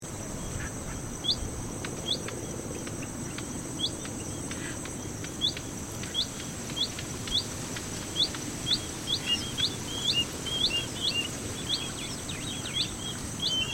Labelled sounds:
Chestnut Munia (Lonchura atricapilla)
- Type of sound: call
- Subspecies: jagori
- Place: Luzon; Candaba Swamp, Philippines
- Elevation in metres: 9
- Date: 2009-12-06
- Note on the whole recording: Previously published on AVoCet as AV8107. Certainty: 100%. ID determined by: not specifically indicated; recordist normally sees birds recorded and indicates if any question. GPS: estimate from Google Earth